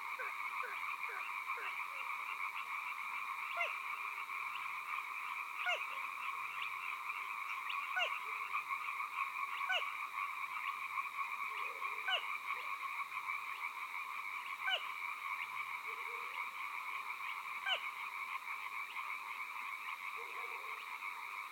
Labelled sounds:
Little Crake (Zapornia parva)
- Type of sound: song